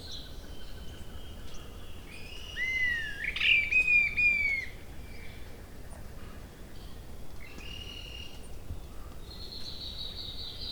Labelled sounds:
Dusky-tailed Flatbill (Ramphotrigon fuscicauda)
- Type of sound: song